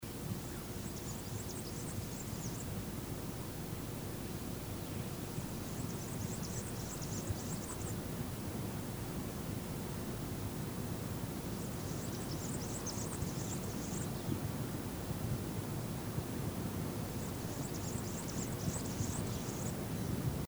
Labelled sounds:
Bananaquit (Coereba flaveola)
- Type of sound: song
- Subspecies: pacifica
- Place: Peru Lambayeque: El Tocto, Peru
- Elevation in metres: 200
- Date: 1987-05-24